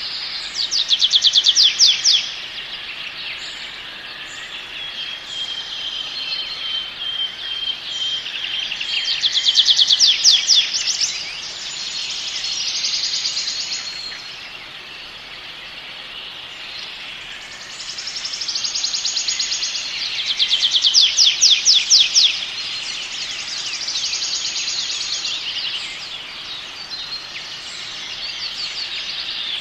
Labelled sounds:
Wood Warbler (Phylloscopus sibilatrix)